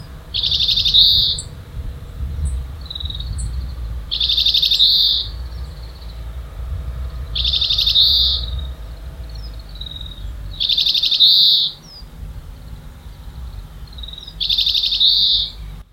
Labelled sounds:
Grey-capped Greenfinch (Chloris sinica)
- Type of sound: song
- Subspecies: kawarahiba
- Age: adult
- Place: Lake Furen (site 3) Hokkaido, Japan
- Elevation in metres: 20
- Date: 2019-06-05 03:50
- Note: This Grey-capped Greenfinch (unsure male or female) was singing its heart out as they are apt to do on the top of a high perch. Although part of this type of vocalisation is referred to as a call, the behaviour of the bird, the repeating of the extended notes (about 1 second long) every 4-5 seconds apart suggests a possible song. When you listen to this song/call and see the waveform it seems that the bird is making a series of rapid coarse notes followed by the classical nasal "dzweee" or "djeeee" (Clement 1993). On the sonogram you can see these two sections of the call but also that the bird appears to be singing at two different frequencies (2-7 and 12-15 kHz)